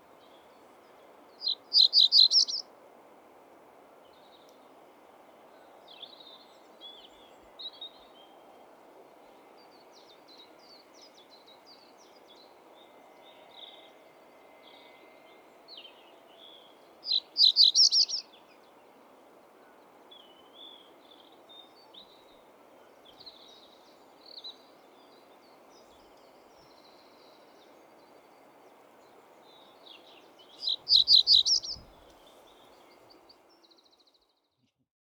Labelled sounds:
Common Reed Bunting (Emberiza schoeniclus)
- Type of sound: song